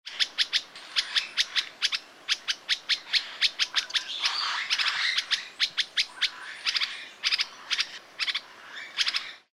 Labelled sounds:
Common Bulbul (Pycnonotus barbatus)
- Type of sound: call
- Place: Janjanbureh, Janjanbureh, Central River, Gambia
- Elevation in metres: 10
- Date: 2018-06-22 16:30